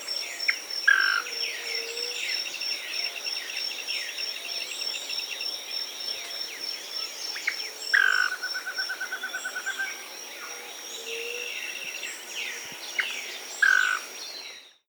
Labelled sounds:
Slaty-headed Tody-Flycatcher (Poecilotriccus sylvia)
- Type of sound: call, song
- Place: Mana Dulce, Cundinamarca, Colombia
- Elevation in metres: 380
- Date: 2020-04-12 06:00